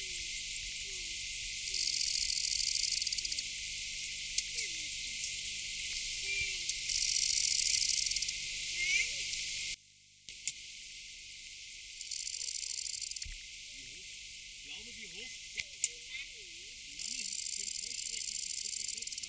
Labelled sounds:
Long-winged Conehead (Conocephalus fuscus)
- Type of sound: calling song